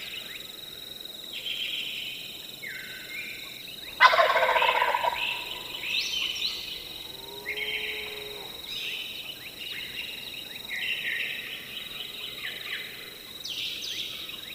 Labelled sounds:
Wild Turkey (Meleagris gallopavo)
- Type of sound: song